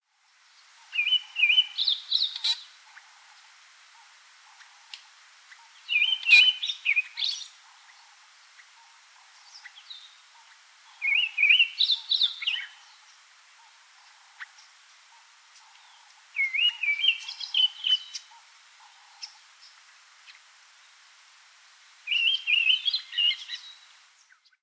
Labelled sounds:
Olive Thrush (Turdus olivaceus)
- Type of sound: song
- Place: Seafield (near Port Alfred), Western District, Eastern Cape, South Africa
- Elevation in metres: 50
- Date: 2016-11-29 09:28